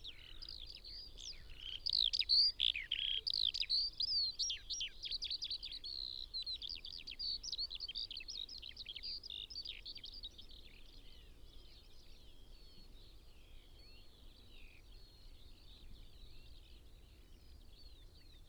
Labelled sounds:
Eurasian Skylark (Alauda arvensis)
- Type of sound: song
- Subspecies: arvensis
- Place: Ryedale District (near Helperthorpe), North Yorkshire, England, United Kingdom
- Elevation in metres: 80
- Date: 2023-06-27 06:29